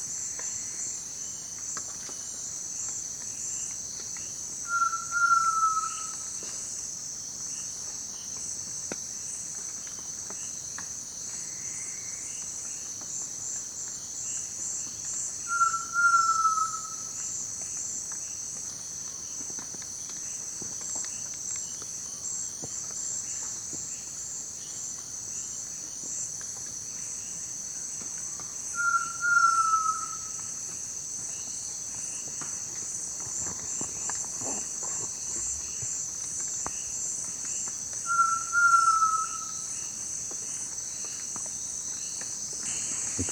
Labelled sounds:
Ochre-striped Antpitta (Grallaria dignissima)
- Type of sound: song